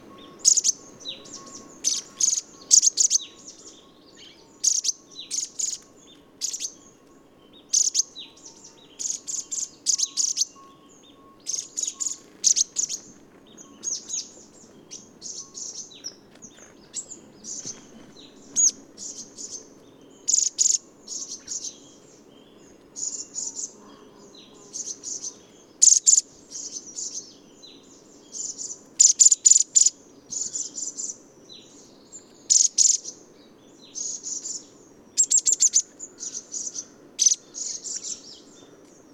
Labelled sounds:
Grey Crested Tit (Lophophanes dichrous)
- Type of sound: call
- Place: Nepal Ghorepani, Nepal
- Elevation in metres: 2900
- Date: 2011-03-27 15:00